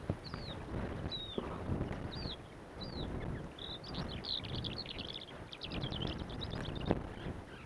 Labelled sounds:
Mediterranean Short-toed Lark (Alaudala rufescens)
- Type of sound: song
- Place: Tagadilt Track, Boumalne Dades, Morocco
- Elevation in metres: 1600
- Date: 2022-02-24 11:00